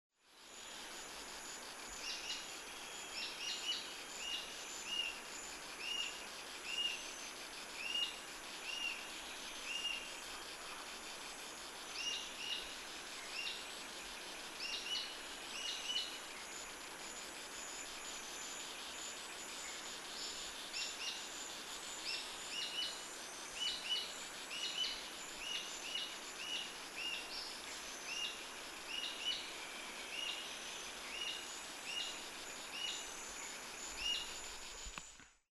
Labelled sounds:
Yellow-billed Jacamar (Galbula albirostris)
- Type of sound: call
- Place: Reserva Florestal Adolpho Ducke, Manaus, Amazonas, Brazil
- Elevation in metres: 80
- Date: 2014-07-21 09:00